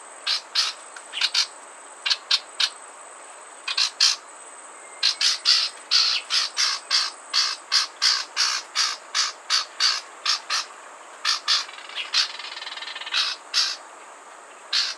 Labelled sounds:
Bay Wren (Cantorchilus nigricapillus)
- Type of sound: alarm call, call
- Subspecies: nigricapillus
- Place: Playa de Oro, Esmeraldas Province, Ecuador
- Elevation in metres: 160
- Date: 2012-03-23 13:16
- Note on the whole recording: 3 birds calling in riverside bush